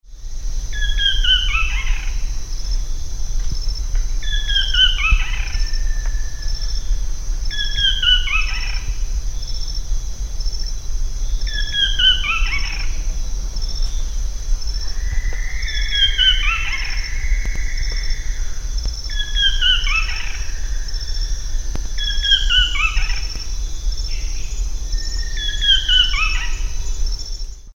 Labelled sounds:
Buff-throated Foliage-gleaner (Automolus ochrolaemus)
- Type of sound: song
- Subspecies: ochrolaemus
- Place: Pantiacolla Lodge, Manu, Madre de Dios, Peru
- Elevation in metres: 450
- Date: 2009-06-02 17:10